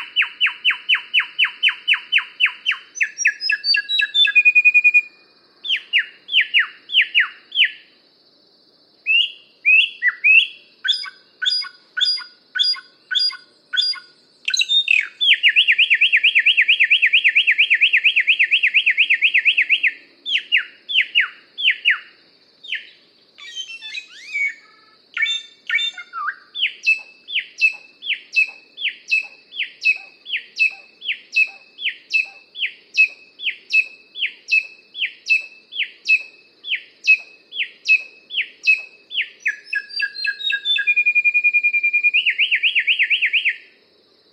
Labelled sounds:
Bare-throated Whistler (Pachycephala nudigula)
- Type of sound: song